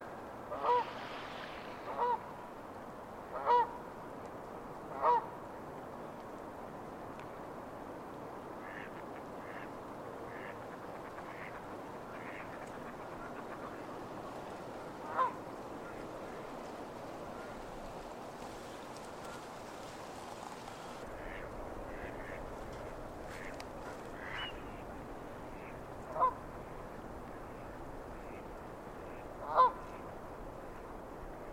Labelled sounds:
Canada Goose (Branta canadensis)
- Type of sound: Call
- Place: Turners Falls Canal, Massachusetts, United States
- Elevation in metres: 488